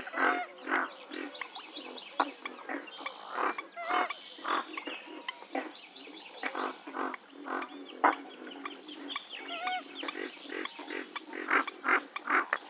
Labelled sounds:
Purple Gallinule (Porphyrio martinica)